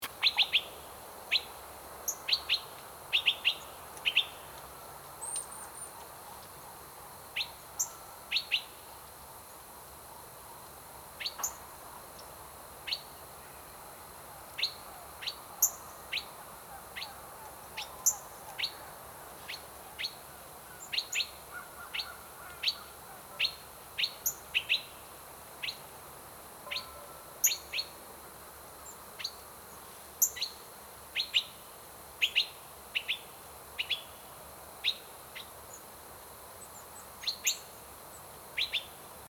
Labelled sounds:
Carolina Wren (Thryothorus ludovicianus)
- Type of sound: call
- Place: Monhegan, Lincoln County, Maine, United States
- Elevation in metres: 0
- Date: 2021-10-13 09:00